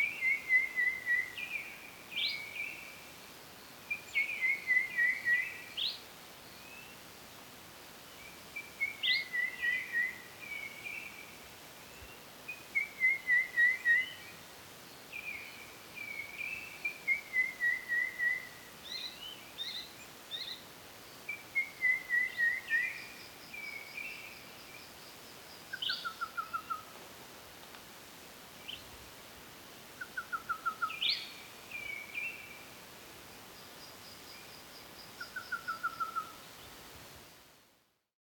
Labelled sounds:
Olive Bushshrike (Chlorophoneus olivaceus)
- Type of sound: song